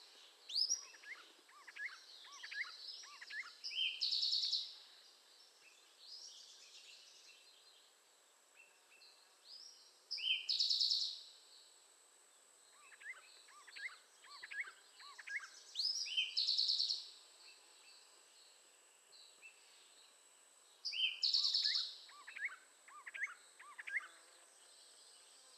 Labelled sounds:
Spotted Wren (Campylorhynchus gularis)